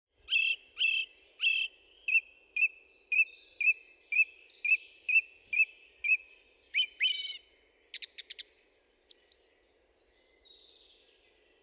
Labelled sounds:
Song Thrush (Turdus philomelos)
- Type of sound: song
- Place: Ivaň, Brno-Country District, South Moravian Region, Czech Republic
- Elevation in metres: 190
- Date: 2016-03-25 05:25
- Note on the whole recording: Plačkův les, it is a floodplain forest. Weather: Clear, 4ºC, Moon Phase 95%. Postproduction: HP filtering